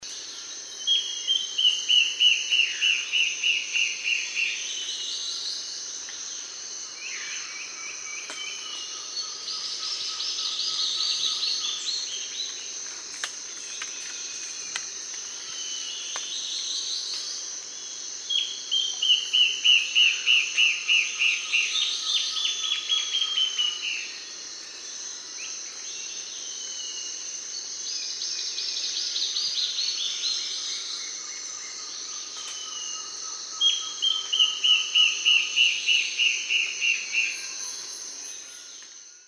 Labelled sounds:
Yellow-browed Antbird (Hypocnemis hypoxantha)
- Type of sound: song
- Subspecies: hypoxantha
- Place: São Gabriel da Cachoeira, Amazonas, Brazil
- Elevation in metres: 70
- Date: 2004-08-05 05:00